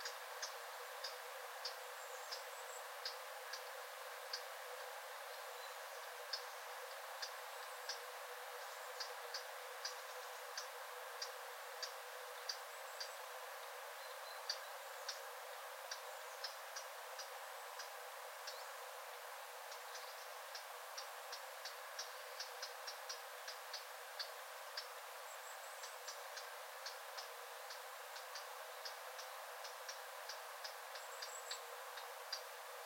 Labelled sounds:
Eurasian Blackcap (Sylvia atricapilla)
- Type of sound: alarm call